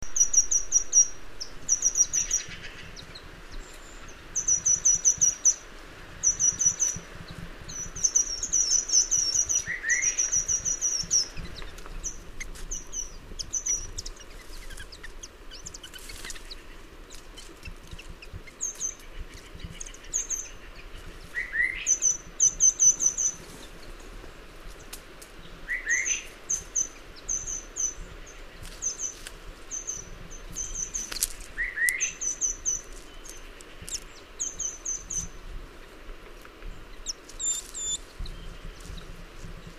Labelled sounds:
White-browed Fulvetta (Fulvetta vinipectus)
- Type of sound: call
- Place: Hilley, Sikkim, India
- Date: 2006-01-25